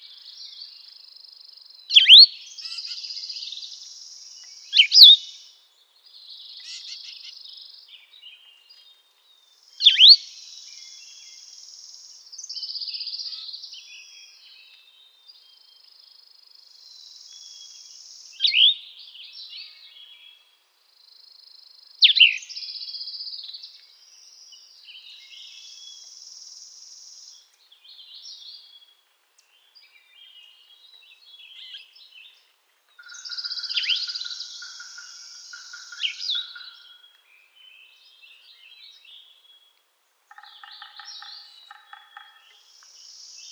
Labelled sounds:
Cassin's Vireo (Vireo cassinii)